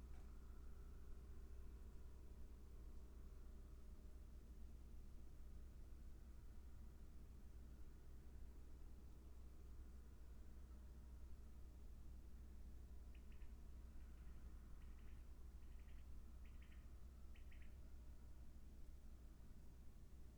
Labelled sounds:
Common Quail (Coturnix coturnix)
- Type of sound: nocturnal flight call